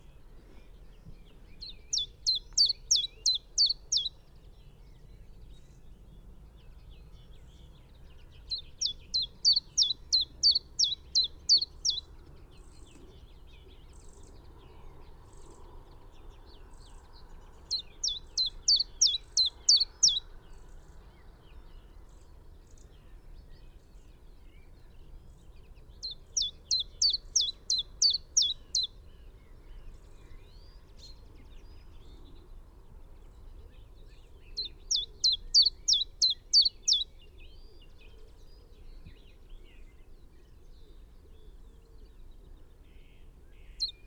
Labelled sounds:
Common Chiffchaff (Phylloscopus collybita)
- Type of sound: song
- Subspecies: collybita
- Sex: male
- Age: adult
- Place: Ryedale District (near West Lutton), North Yorkshire, England, United Kingdom
- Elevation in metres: 80
- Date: 2023-04-14 06:43